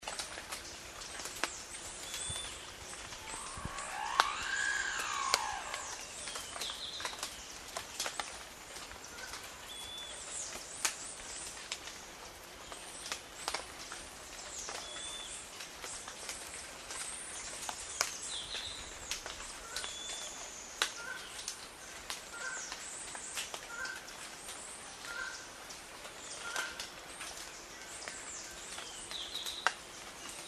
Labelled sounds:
Wattled Guan (Aburria aburri)
- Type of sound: song
- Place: Sector Colibrí, Cordillera del Cóndor (Zamora Chinchipe), Ecuador
- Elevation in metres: 1400
- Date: 2012-11-15 08:00
- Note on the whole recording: Between each vocalization of this species, there is an approximate time lapse of 60 seconds